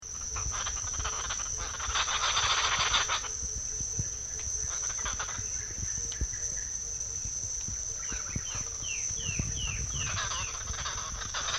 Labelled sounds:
Capuchin Babbler (Turdoides atripennis)
- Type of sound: song?
- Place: near Zimmi, Gola Forest, Sierra Leone
- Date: 2006-12-14
- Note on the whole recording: group of about five